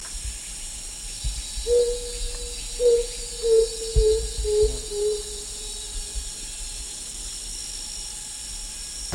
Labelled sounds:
Short-toed Coucal (Centropus rectunguis)
- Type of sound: song
- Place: Sungai Wain Protection Forest, East Kalimantan, Borneo, Indonesia
- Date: 2001-12-22
- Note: Previously published on AVoCet as AV4939. Certainty: 100%. ID determined by: not seen [Ed.: good match for XC 19117 but not for any C. sinensis song]. GPS: xeno-canto. Habitat: in primary forest at the edge of a natural clearing a long way from the real forest edge